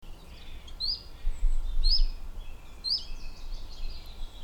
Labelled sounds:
Common Chiffchaff (Phylloscopus collybita)
- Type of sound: 'sweeoo' call, call
- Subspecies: collybita
- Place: Malvern Hills District (near Colwall), Worcestershire, England, United Kingdom
- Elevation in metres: 220
- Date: 2017-04-17 10:30
- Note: Female bird with 'sweeoo' call